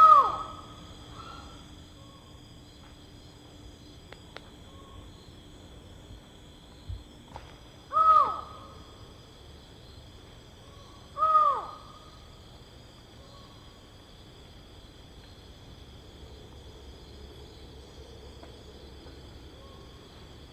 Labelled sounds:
Collared Forest Falcon (Micrastur semitorquatus)